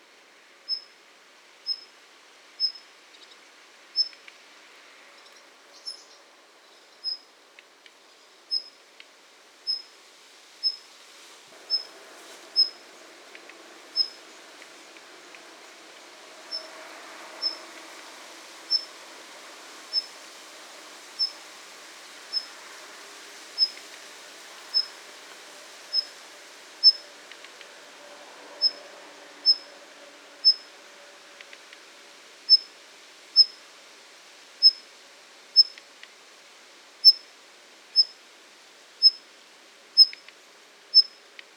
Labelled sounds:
Daurian Redstart (Phoenicurus auroreus)